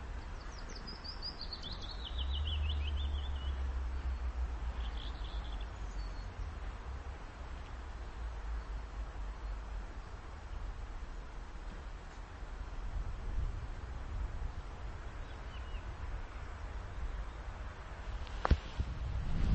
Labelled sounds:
Willow Warbler (Phylloscopus trochilus)
- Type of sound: song